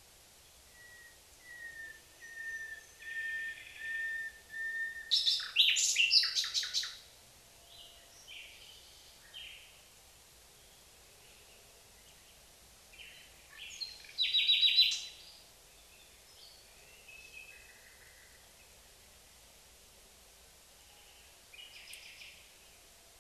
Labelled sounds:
Common Nightingale (Luscinia megarhynchos)
- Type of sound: song